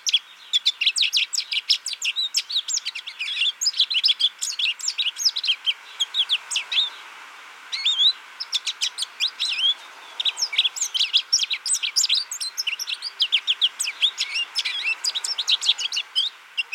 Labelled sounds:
American Goldfinch (Spinus tristis)
- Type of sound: song